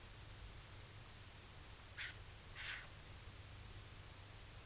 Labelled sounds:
Jack Snipe (Lymnocryptes minimus)
- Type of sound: flight call, nocturnal flight call
- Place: Tjele, Viborg Municipality, Central Denmark Region, Denmark
- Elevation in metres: 10
- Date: 2023-09-06 03:00